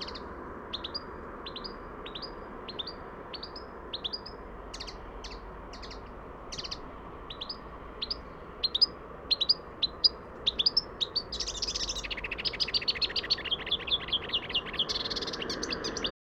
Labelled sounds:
Marsh Warbler (Acrocephalus palustris)
- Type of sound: song